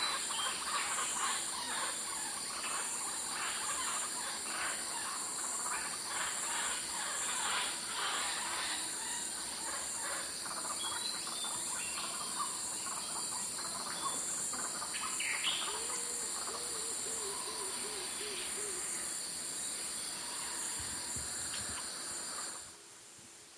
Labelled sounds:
White-breasted Waterhen (Amaurornis phoenicurus)
- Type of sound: call